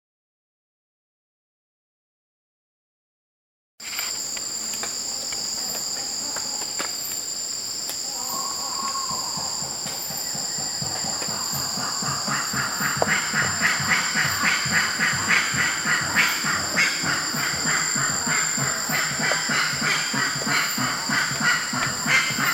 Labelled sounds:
Invisible Rail (Habroptila wallacii)
- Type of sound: call, drumming
- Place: North Moluccas, Indonesia
- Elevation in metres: 130
- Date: 2012-05-27 10:00
- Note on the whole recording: At creek, middle of primary forest